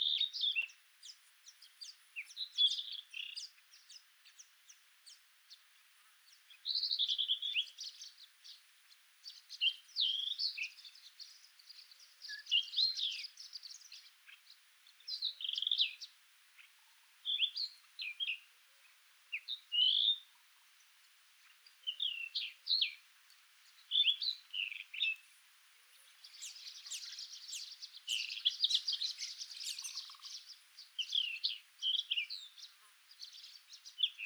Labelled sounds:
Rufous-tailed Scrub Robin (Cercotrichas galactotes)
- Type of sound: song